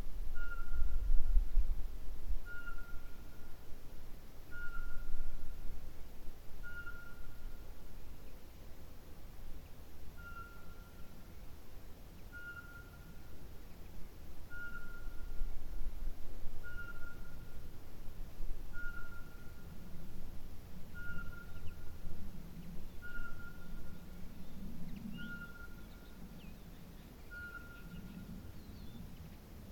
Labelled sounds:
Eurasian Pygmy Owl (Glaucidium passerinum)